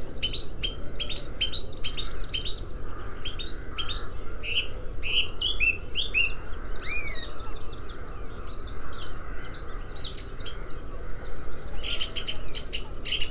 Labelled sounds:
Song Thrush (Turdus philomelos)